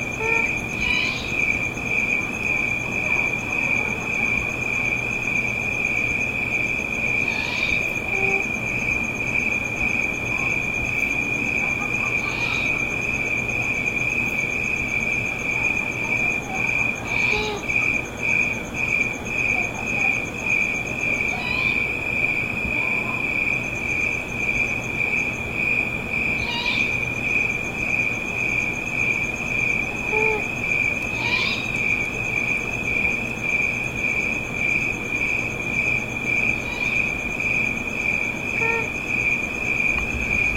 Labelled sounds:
Great Horned Owl (Bubo virginianus)
- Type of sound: begging call